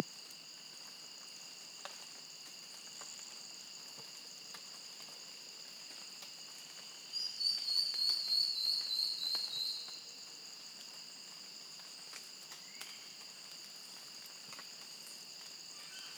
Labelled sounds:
Dusky Leaftosser (Sclerurus obscurior)
- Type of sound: song
- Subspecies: macconnelli
- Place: Saül, French Guiana
- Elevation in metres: 220
- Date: 2023-05-27